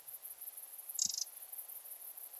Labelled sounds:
Eurasian Wren (Troglodytes troglodytes)
- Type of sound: alarm call
- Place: Ouessant, Finistère, Bretagne, France
- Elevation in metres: 20
- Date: 2017-09-19 08:00